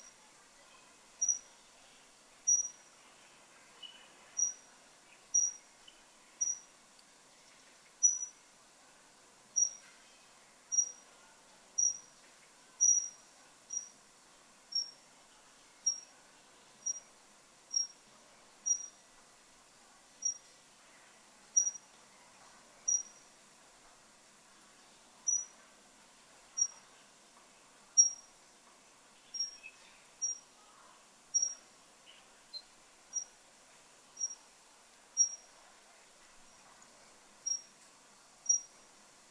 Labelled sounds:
Pale-legged Leaf Warbler (Phylloscopus tenellipes)
- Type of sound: call